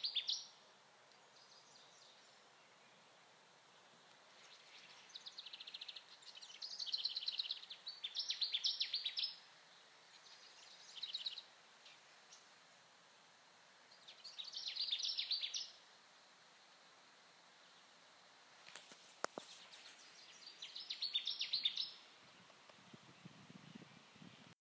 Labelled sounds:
Connecticut Warbler (Oporornis agilis)
- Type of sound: song